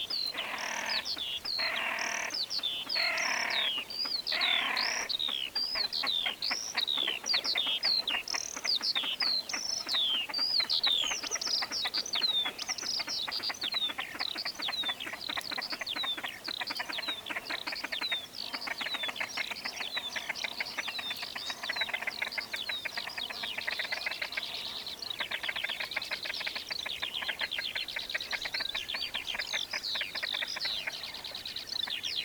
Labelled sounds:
Eurasian Skylark (Alauda arvensis)
- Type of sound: song